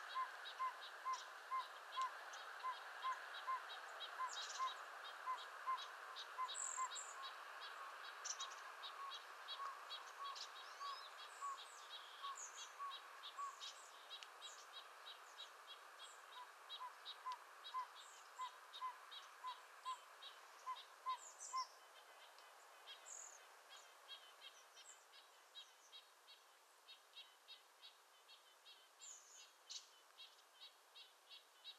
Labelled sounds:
Mountain Pygmy Owl (Glaucidium gnoma)
- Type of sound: call